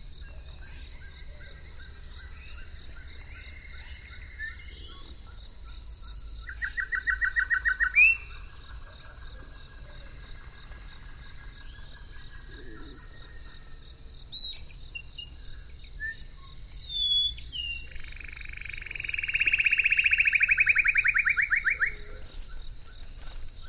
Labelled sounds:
Banded Wren (Thryophilus pleurostictus)
- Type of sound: song